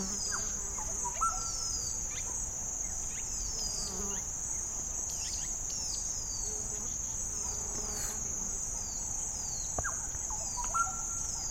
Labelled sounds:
Black-headed Oriole (Oriolus larvatus)
- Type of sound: call
- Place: Manyoni, Singida, Tanzania
- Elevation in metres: 1400
- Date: 2014-06-17 17:55